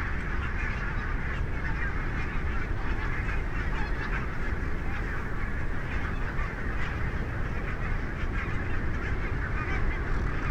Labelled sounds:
Barnacle Goose (Branta leucopsis)